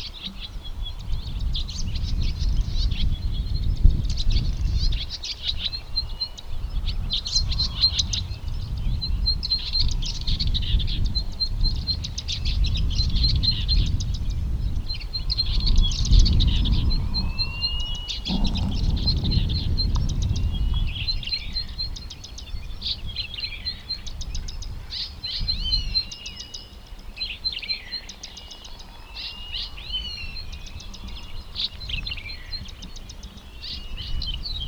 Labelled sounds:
Melodious Lark (Mirafra cheniana)